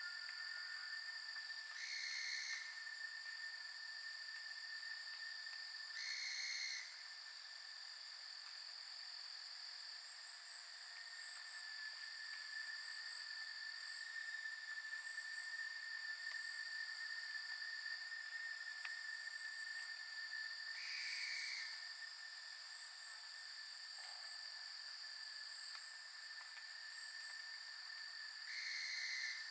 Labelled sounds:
Double-banded Pygmy Tyrant (Lophotriccus vitiosus)
- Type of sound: song
- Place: Saul, St Laurent Du Maroni, French Guiana
- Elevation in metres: 210
- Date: 2012-09-15 11:14
- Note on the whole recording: Distance to mic. 15m. Sentier Gros Arbres. Directly overhead in subcanopy of gallery forest along stream. Different individual from 13th Sept. recording